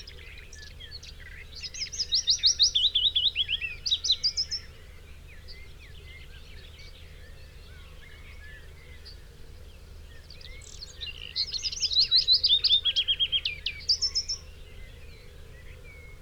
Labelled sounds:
Willow Warbler (Phylloscopus trochilus)
- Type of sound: song